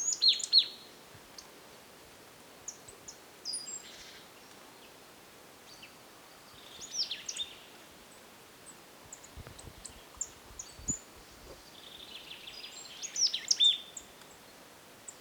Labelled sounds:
Marsh Tit (Poecile palustris)